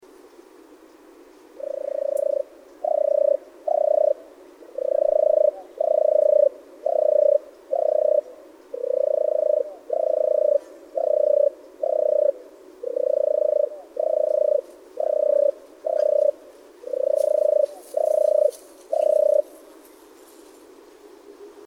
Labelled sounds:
European Turtle Dove (Streptopelia turtur)
- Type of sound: song
- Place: Goedereede, Goeree-Overflakkee, Zuid-Holland, Netherlands
- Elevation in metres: 0
- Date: 2019-07-30 08:00
- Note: 1 ex in de duinen